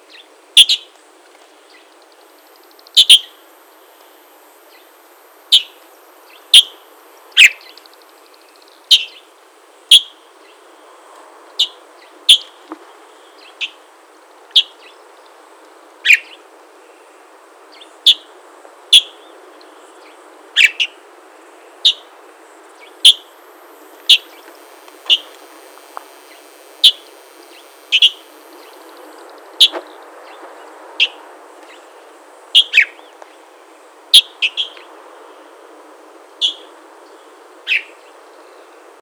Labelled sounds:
Chalk-browed Mockingbird (Mimus saturninus)